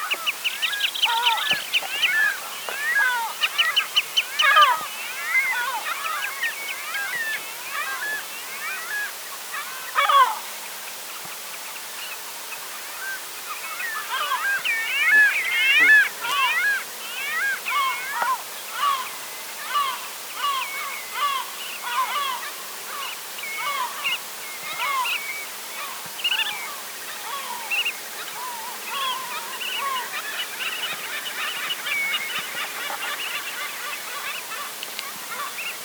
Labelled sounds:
Parasitic Jaeger (Stercorarius parasiticus)
- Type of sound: call, flight call
- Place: Western Region, Iceland
- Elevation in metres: 20
- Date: 2018-07-14 05:00